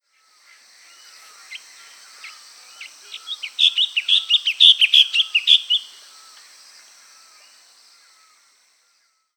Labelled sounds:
Bronzed Drongo (Dicrurus aeneus)
- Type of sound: song
- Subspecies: aeneus
- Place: Back to Nature Eco Resort - Pokhara, Kaski, Gandaki Province, Nepal
- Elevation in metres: 1000
- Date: 2023-10-31 16:30